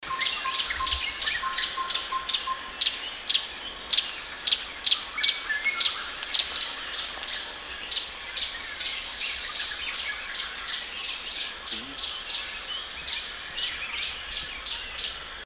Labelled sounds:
Black-faced Rufous Warbler (Bathmocercus rufus)
- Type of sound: call
- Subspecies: rufus
- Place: Mount Kupe, Max's Trail, Nyasoso, Cameroon
- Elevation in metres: 1200
- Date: 2012-03-31
- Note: two birds moving through thick understory